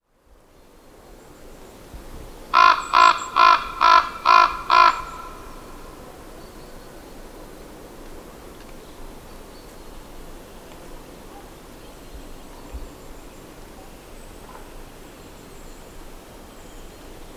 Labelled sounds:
Northern Raven (Corvus corax)
- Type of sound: call
- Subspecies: corax
- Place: Aardla, Kastre Rural Municipality, Tartu maakond, Estonia
- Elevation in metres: 80
- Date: 2020-08-09 07:00